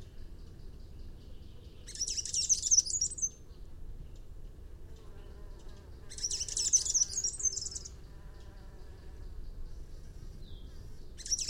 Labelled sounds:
Cinnamon-bellied Flowerpiercer (Diglossa baritula)
- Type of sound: song